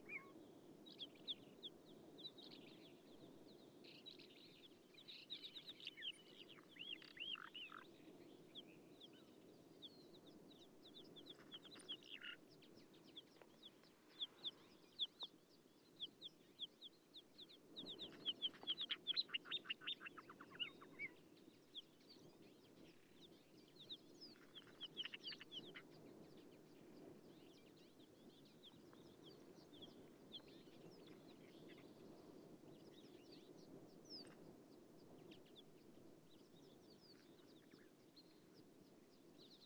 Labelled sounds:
Isabelline Wheatear (Oenanthe isabellina)